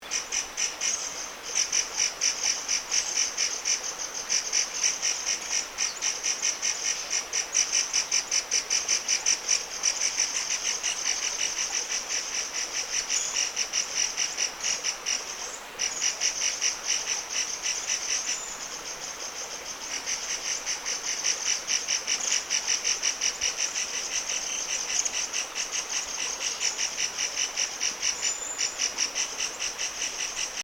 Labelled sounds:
Beautiful Sibia (Heterophasia pulchella)
- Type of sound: song
- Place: Lama Camp, Arunachal Pradesh, India
- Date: 2009-02-13